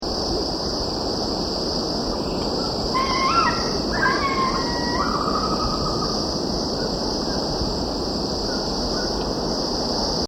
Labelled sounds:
Biak Scrubfowl (Megapodius geelvinkianus)
- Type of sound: song
- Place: Menurwar, Biak I, Papua, Indonesia
- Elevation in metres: 0
- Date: 2007-04-26 15:43